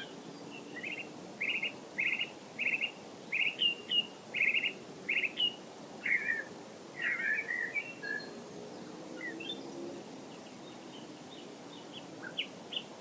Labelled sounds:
Song Thrush (Turdus philomelos)
- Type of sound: song